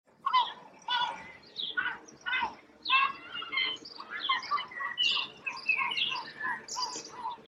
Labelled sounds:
Yellow-legged Gull (Larus michahellis)
- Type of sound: song
- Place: Locarno, Locarno, Ticino, Switzerland
- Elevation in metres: 220
- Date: 2017-06-26 10:00